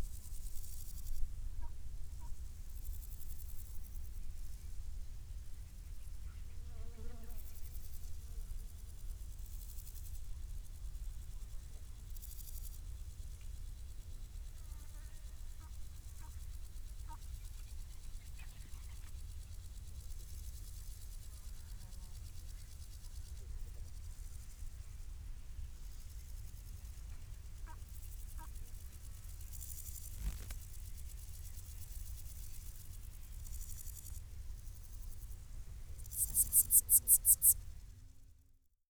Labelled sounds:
Mieg's Saddle Bush-cricket (Neocallicrania miegii)
- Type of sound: calling song